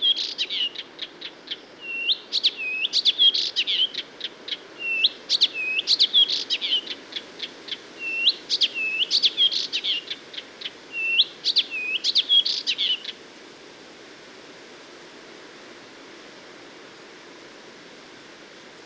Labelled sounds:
Blyth's Reed Warbler (Acrocephalus dumetorum)
- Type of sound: song